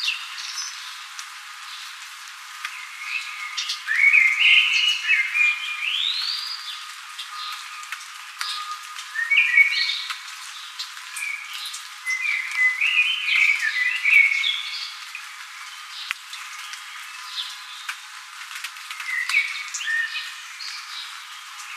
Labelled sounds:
Common Blackbird (Turdus merula)
- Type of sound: song